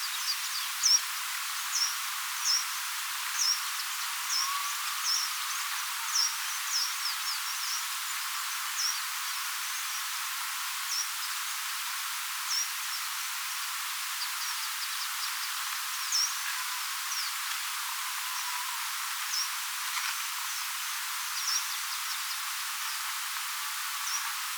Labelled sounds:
Malachite Sunbird (Nectarinia famosa)